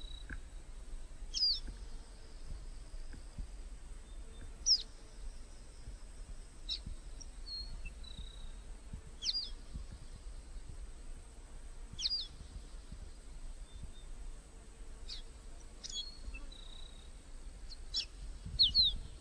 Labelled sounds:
Pearly-bellied Seedeater (Sporophila pileata)
- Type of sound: song